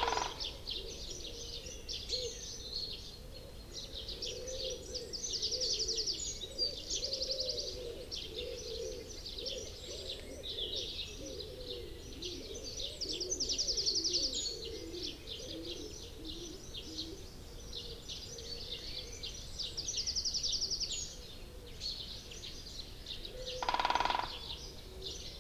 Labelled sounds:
Great Spotted Woodpecker (Dendrocopos major)
- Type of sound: drumming